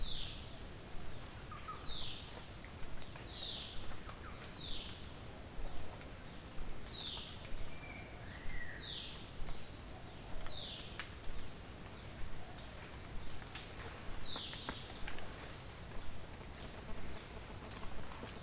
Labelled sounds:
Orange-breasted Trogon (Harpactes oreskios)
- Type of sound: song
- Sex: male
- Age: adult
- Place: first point count, Teak plantation, Vientiane Prefecture, Laos
- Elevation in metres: 200
- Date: 2018-11-10 07:00
- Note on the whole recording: Same male as XC509544, but two minutes later